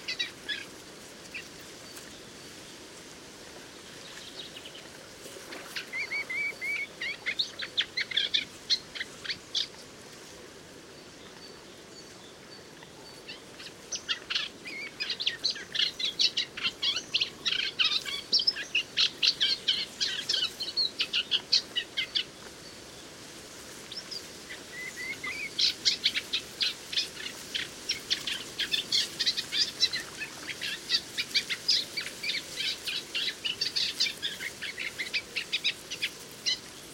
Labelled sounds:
Moustached Warbler (Acrocephalus melanopogon)
- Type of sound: song